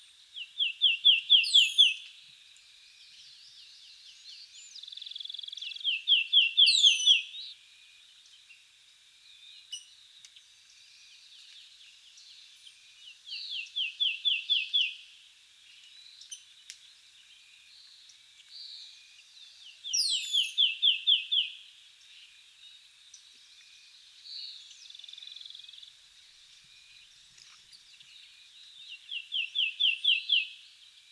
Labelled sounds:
Golden Vireo (Vireo hypochryseus)
- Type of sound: song
- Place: San Pablo Etla, San Pablo Etla, Oaxaca, Mexico
- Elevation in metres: 1800
- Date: 2023-05-11 06:51